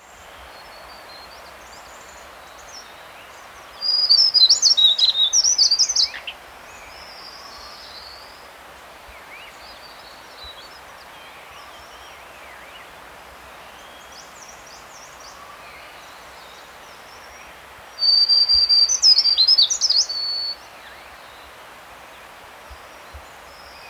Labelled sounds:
Himalayan Shortwing (Brachypteryx cruralis)
- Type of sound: song